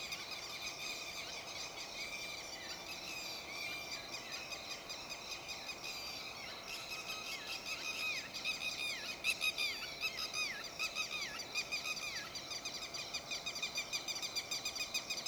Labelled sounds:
Red-wattled Lapwing (Vanellus indicus)
- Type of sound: alarm call